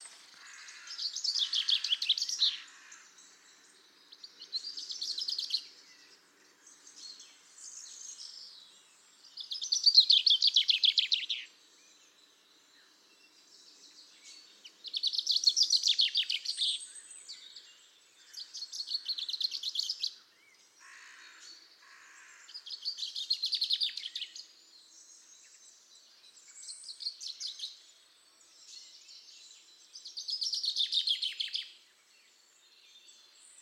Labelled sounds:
Common Chaffinch (Fringilla coelebs)
- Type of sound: song
- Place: Raizeux, Yvelines, Île-de-France, France
- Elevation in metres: 150
- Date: 2020-02-19 09:30